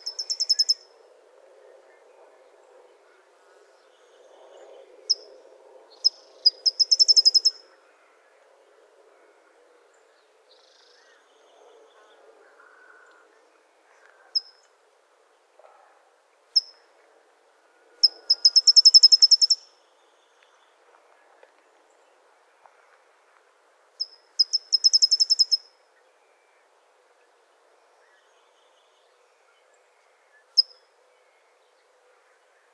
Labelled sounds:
California Towhee (Melozone crissalis)